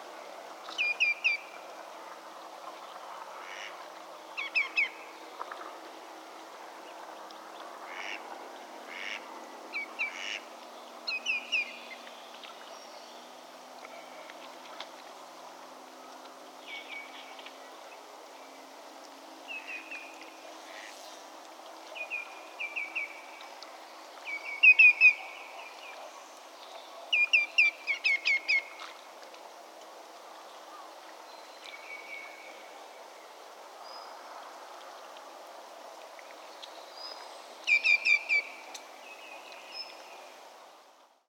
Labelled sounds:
Common Greenshank (Tringa nebularia)